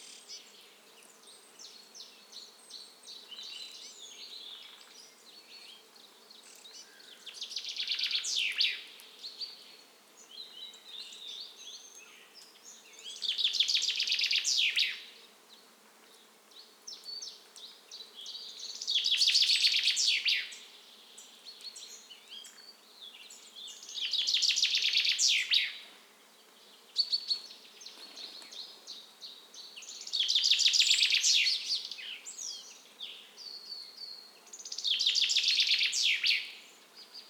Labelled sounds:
Common Chaffinch (Fringilla coelebs)
- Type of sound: song